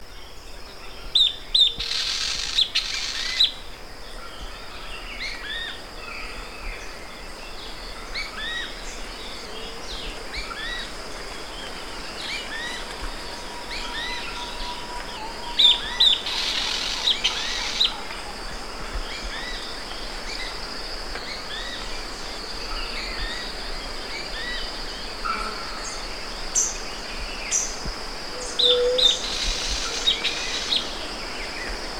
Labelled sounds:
Klages's Antbird (Drymophila klagesi)
- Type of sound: song
- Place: Serrania de San Luis, Falcon, Venezuela
- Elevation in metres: 1000
- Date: 1995-04-30 09:00
- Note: ID certainty 100%. (Archiv. tape 17 side A track 27 seq. A)